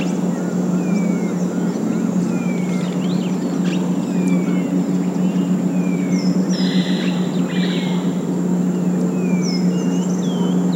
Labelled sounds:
Blue-backed Tanager (Cyanicterus cyanicterus)